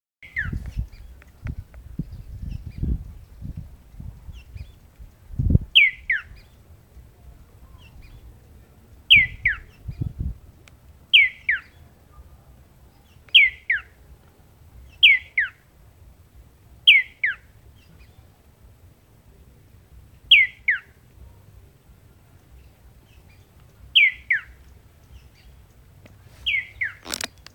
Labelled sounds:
Long-billed Wren (Cantorchilus longirostris)
- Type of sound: song
- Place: Gravado nas caatigas preservadas de Pão de Açúcar-Alagoas-Brasil, Brazil
- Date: 2012-03-11
- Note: Gravado nas caatigas preservadas de Pão de Açúcar-Alagoas-Brasil